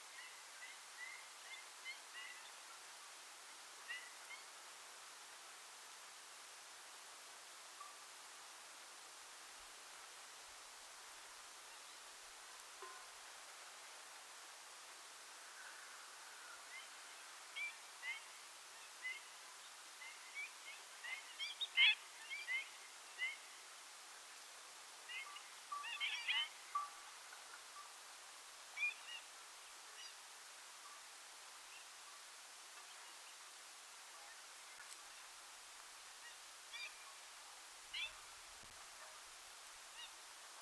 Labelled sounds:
Black-winged Stilt (Himantopus himantopus)
- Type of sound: flight call